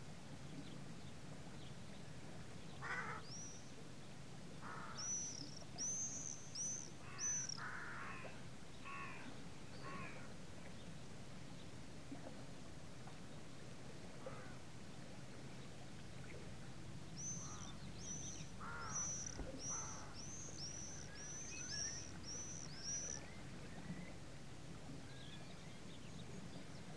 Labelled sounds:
Common Swift (Apus apus)
- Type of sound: flight call
- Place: Ballyvoge, Cork, County Cork, Ireland
- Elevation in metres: 50
- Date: 2022-07-15 07:30